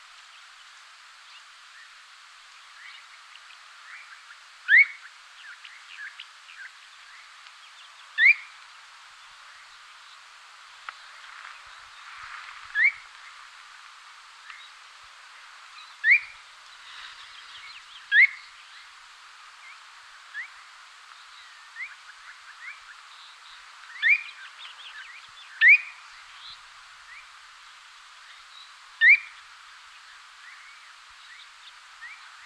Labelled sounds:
Phainopepla (Phainopepla nitens)
- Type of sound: call